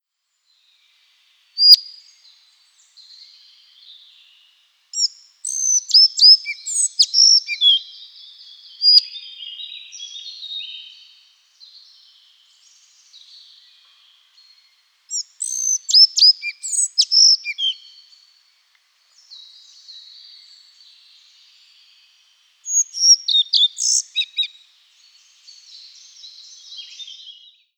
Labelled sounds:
Collared Flycatcher (Ficedula albicollis)
- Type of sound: song
- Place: Habrůvka, Blansko, Jihomoravský kraj, Czech Republic
- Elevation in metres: 480
- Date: 2021-05-15 11:00